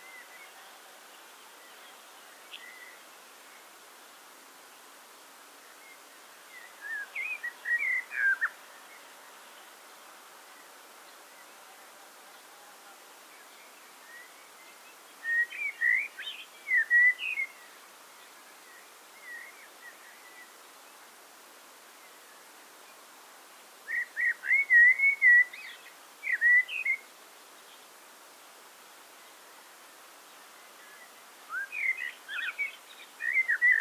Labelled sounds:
Common Blackbird (Turdus merula)
- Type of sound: song